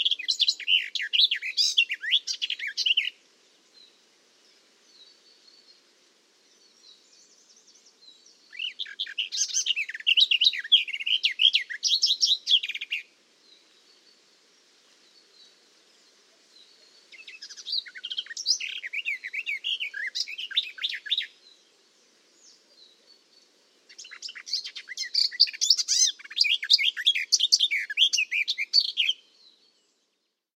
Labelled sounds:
Garden Warbler (Sylvia borin)